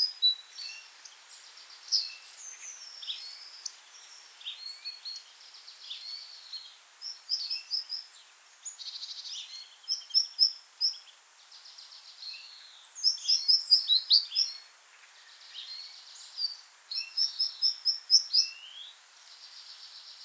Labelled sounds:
Great Tit (Parus major)